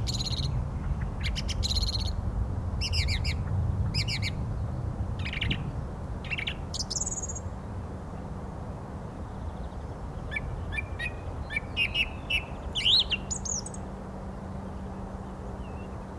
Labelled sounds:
Song Thrush (Turdus philomelos)
- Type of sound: song